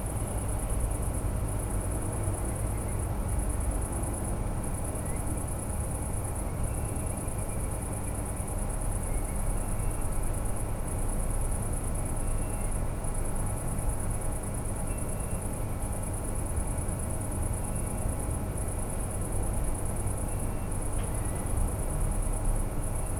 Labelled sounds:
Eurasian Whimbrel (Numenius phaeopus)
- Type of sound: nocturnal flight call